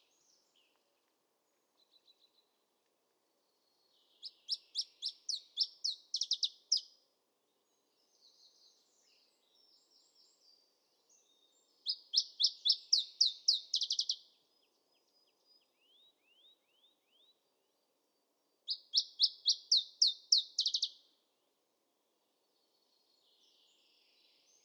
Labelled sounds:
Iberian Chiffchaff (Phylloscopus ibericus)
- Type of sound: song